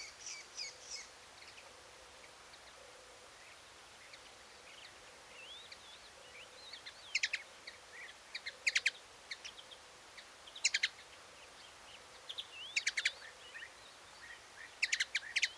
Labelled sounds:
Common Linnet (Linaria cannabina)